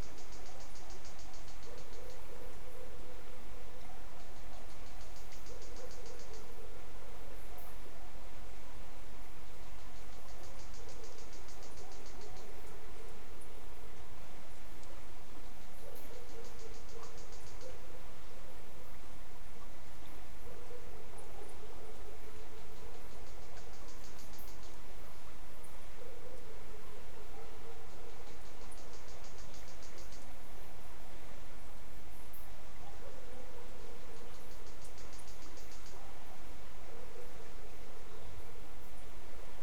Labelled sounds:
Wren-like Rushbird (Phleocryptes melanops)